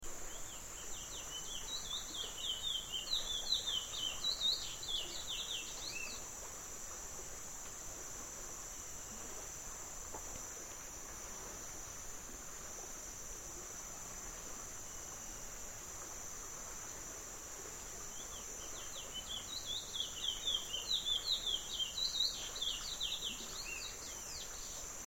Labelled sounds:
Chestnut-bellied Seed Finch (Sporophila angolensis)
- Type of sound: song
- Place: Bolivar, Santa Elena de uairen, Venezuela
- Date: 2008-08-16
- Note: 1 male